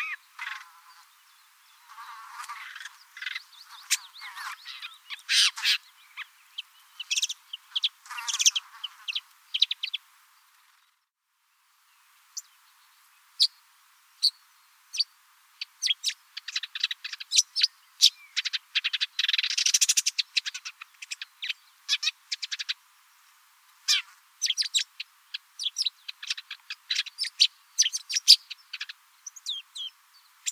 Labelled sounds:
Red-backed Shrike (Lanius collurio)
- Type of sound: song